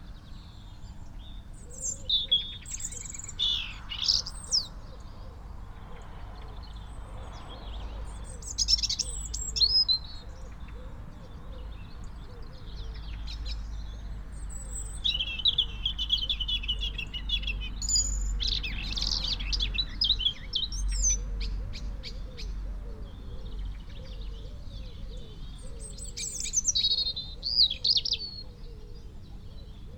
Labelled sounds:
European Robin (Erithacus rubecula)
- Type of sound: song